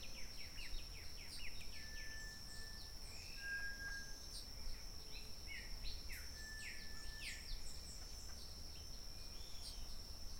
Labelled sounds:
Cinereous Tinamou (Crypturellus cinereus)
- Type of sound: song